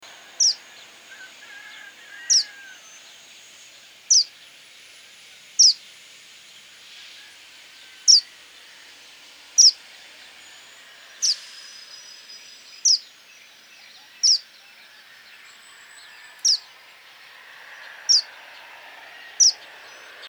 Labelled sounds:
Verdin (Auriparus flaviceps)
- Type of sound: call
- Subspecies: acaciarum
- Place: 66th Ave/Tyler Street, Thermal, Riverside County, California, United States
- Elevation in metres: -40
- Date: 2015-05-13 06:50